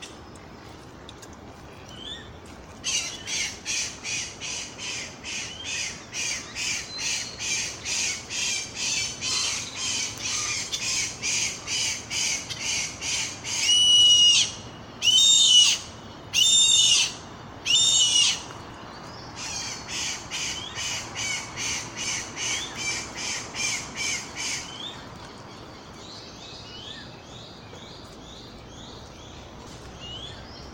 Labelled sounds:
Yellow-headed Caracara (Milvago chimachima)
- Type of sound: alarm call, call
- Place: Costa del Este, near Panama City, Panama
- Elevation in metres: 0
- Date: 2020-05-26 07:27